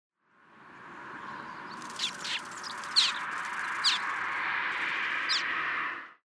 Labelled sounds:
Black-winged Snowfinch (Montifringilla adamsi)
- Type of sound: call
- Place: Yushu airport area, Qinghai, China
- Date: 2019-07-12 14:00